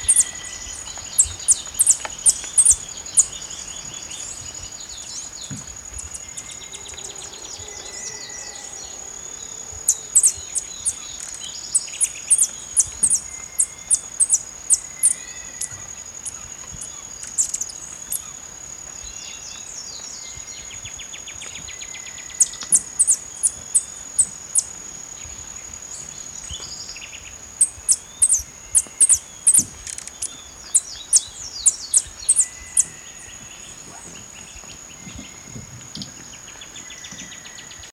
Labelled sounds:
Purple-chested Hummingbird (Polyerata rosenbergi)
- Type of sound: song